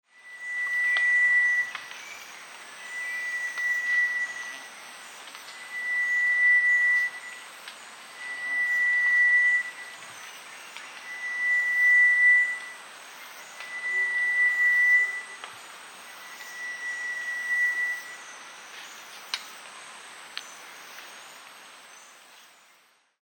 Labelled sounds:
Hooded Monarch (Symposiachrus manadensis)
- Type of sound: call
- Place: Frieda River Plains, East Sepik Province, Papua New Guinea
- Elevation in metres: 50
- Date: 2010-06-11 09:00